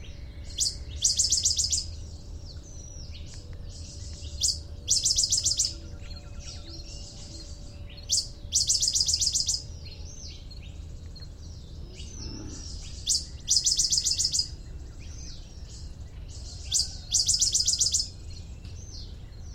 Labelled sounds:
Black-chested Sparrow (Peucaea humeralis)
- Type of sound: song
- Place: CAmino a los limones Tlayecac Morelos, Mexico
- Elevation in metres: 1400
- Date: 2016-07-13 07:00
- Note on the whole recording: wildtronics mono amplified DR05 TRIPOD EARLY MORNING SONG JUST AT LIGHT TIME